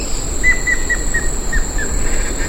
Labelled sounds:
Grey-headed Woodpecker (Picus canus)
- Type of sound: song
- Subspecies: guerini
- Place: Guangdong province, Nan Kun Shan, China
- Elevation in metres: 550
- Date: 2011-07-03